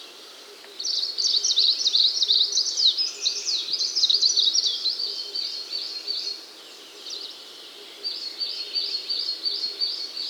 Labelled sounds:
Two-barred Warbler (Phylloscopus plumbeitarsus)
- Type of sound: call, song
- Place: Road to Teplie Ozera, Irkutsk Oblast, Russian Federation
- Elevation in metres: 480
- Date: 2019-06-20 05:00